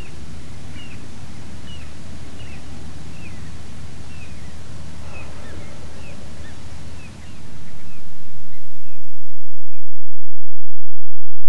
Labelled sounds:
Ruddy Turnstone (Arenaria interpres)
- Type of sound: nocturnal flight call